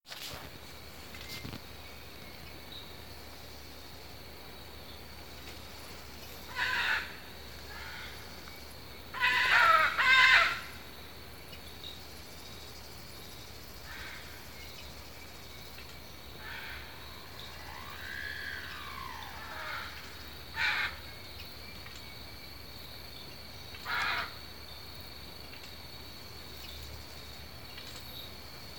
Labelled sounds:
Red-throated Caracara (Ibycter americanus)
- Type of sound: call, flight call
- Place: RNA Arrierito Antioqueño, Anorí, Antioquia, Colombia
- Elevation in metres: 1800
- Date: 2018-03-05 17:30
- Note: A group of five individuals calling at fligth